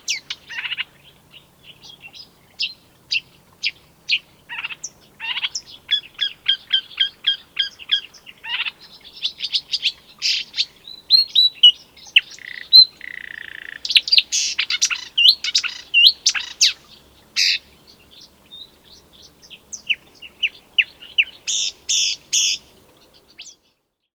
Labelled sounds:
Marsh Warbler (Acrocephalus palustris)
- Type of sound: song